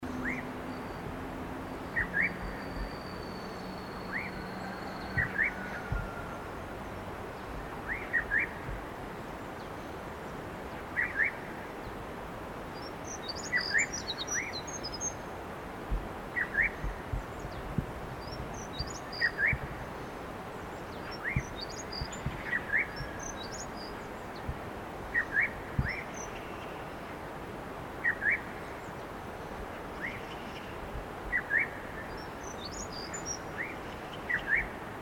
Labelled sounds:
Black-streaked Scimitar Babbler (Erythrogenys gravivox)
- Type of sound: song
- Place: Shuangdi Village, Jincheng, Shanxi, China
- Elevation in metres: 1100
- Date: 2021-02-13 07:30